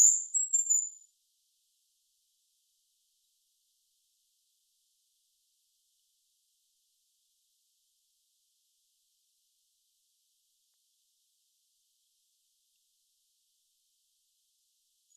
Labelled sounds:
Hazel Grouse (Tetrastes bonasia)
- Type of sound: song